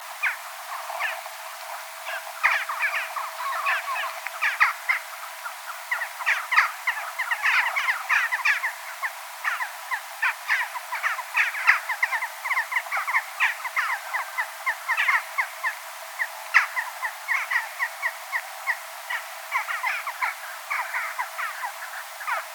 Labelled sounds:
Western Jackdaw (Coloeus monedula)
- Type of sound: call
- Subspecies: soemmerringii
- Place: Tochni, Larnaka, Cyprus
- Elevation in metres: 100
- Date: 2016-08-01 07:00